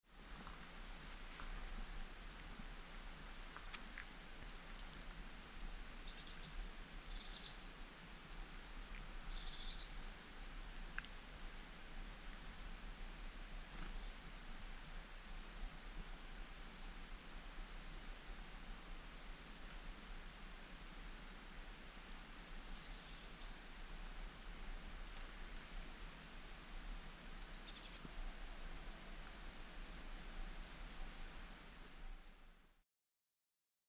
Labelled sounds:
Eurasian Blue Tit (Cyanistes caeruleus)
- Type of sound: call
- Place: Gmina Lipowiec Kościelny, mławski, mazowieckie, Poland
- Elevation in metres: 130
- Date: 2018-11-24 07:00